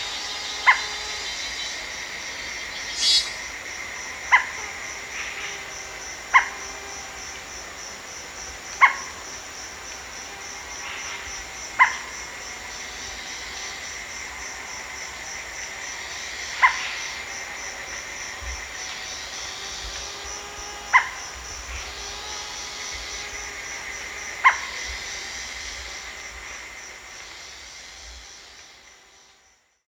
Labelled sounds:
Pompadour Cotinga (Xipholena punicea)
- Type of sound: song